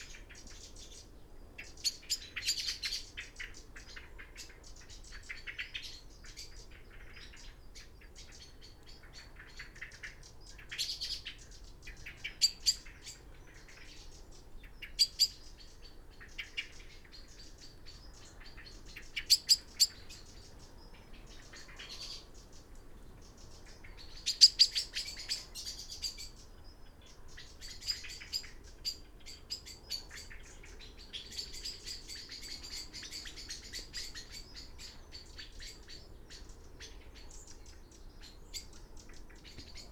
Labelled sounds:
Common Blackbird (Turdus merula)